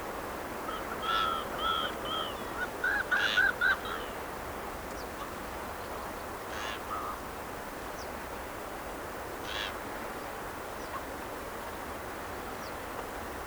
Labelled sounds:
Slender-billed Gull (Chroicocephalus genei)